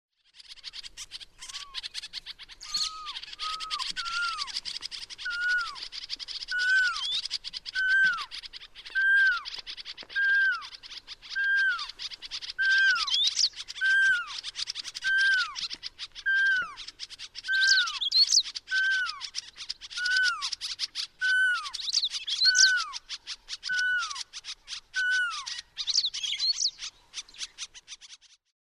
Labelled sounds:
Pearl-spotted Owlet (Glaucidium perlatum)
- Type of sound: call
- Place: Lake Mburo National Park, Kiruhura, Western Region, Uganda
- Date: 2022-07-02 07:00
- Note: Owlet is being mobbed by Common Bulbul and others